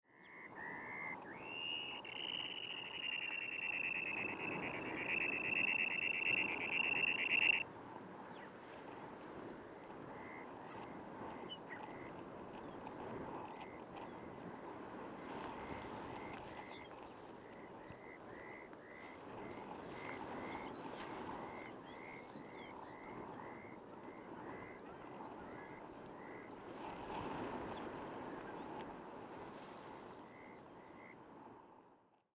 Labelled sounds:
Dunlin (Calidris alpina)
- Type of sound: song
- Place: Barrow, North Slope Borough, Alaska, United States
- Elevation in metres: 0
- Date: 2017-06-13 18:39